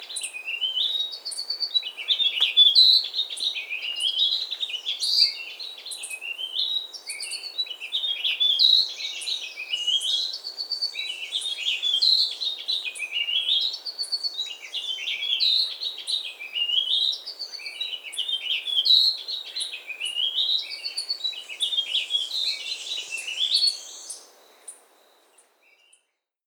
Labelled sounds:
Russet-crowned Warbler (Myiothlypis coronata)
- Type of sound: song
- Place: Ibagué, Tolima, Colombia
- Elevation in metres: 2100
- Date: 2020-07-22 09:00